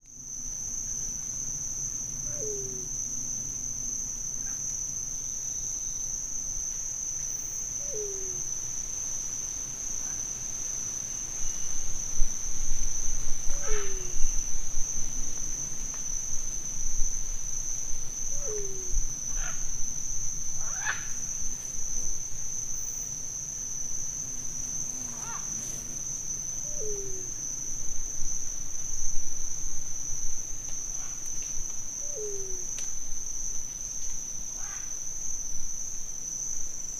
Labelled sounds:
Russet-crowned Quail-Dove (Zentrygon goldmani)
- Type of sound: song
- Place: Cerro Pirre -- just S of summit camp, Panama
- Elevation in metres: 1100
- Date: 2022-08-26 11:09